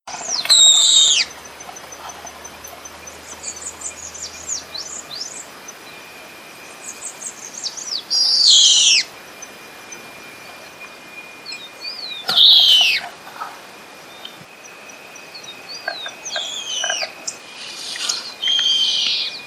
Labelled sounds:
Plain-crested Elaenia (Elaenia cristata)
- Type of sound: song
- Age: adult
- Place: Botumirim, Minas Gerais, Brazil
- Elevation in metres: 950
- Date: 2020-01-13 6:08